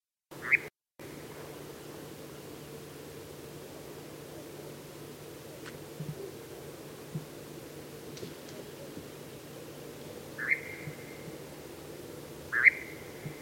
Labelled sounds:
European Nightjar (Caprimulgus europaeus)
- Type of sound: call
- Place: Bzenec, Bzenecka doubrava, Southern Moravia, Czech Republic
- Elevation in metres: 205
- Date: 2008-06-19 01:00